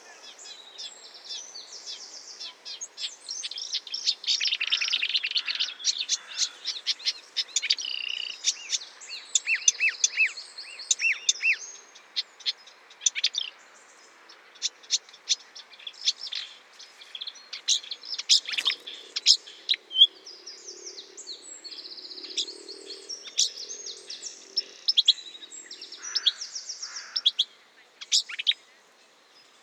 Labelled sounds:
Marsh Warbler (Acrocephalus palustris)
- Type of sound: mimicry/imitation, song
- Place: Gif-sur-Yvette, Essonne, Île-de-France, France
- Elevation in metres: 60
- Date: 2020-05-21 09:00